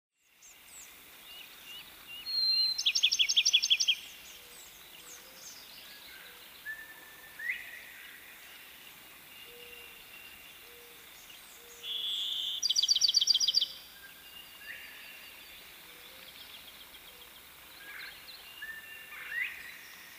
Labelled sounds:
Bachman's Sparrow (Peucaea aestivalis)
- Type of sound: song
- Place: Tosohatchee Wildlife Management Area, Orange County, Florida, United States
- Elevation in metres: 10
- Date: 2017-03-27 08:06